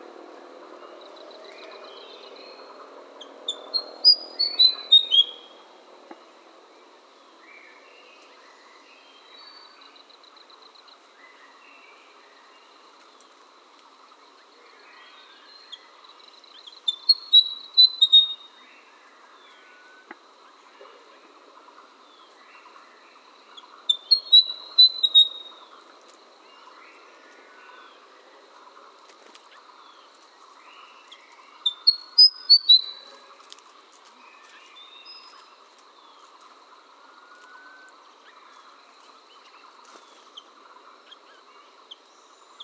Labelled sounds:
White-throated Fantail (Rhipidura albicollis)
- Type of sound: song